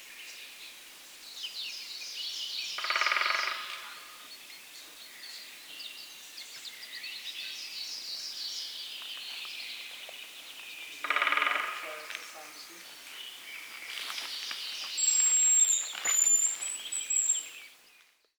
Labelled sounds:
Hazel Grouse (Tetrastes bonasia)
- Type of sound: song